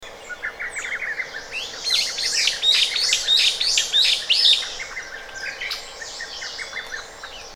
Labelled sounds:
Brown-eared Bulbul (Hypsipetes amaurotis)
- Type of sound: call
- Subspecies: amaurotis
- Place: Miyake-jima, lakeside (2), Japan
- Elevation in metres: 60
- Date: 2013-06-19 07:22
- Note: Not completley sure if this is the correct subspecies. Tall deciduous woodland